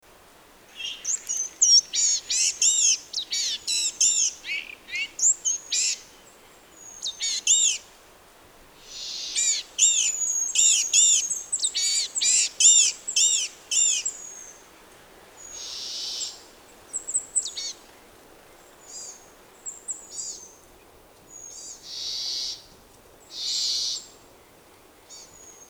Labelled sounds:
Blue-grey Gnatcatcher (Polioptila caerulea)
- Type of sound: song
- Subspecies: caesiogaster
- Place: Lucayan Estates, West Grand Bahama, Bahamas
- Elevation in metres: 10
- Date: 2016-05-16 14:30
- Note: songs from a male bird moving at mid-height in tall pine trees in open forest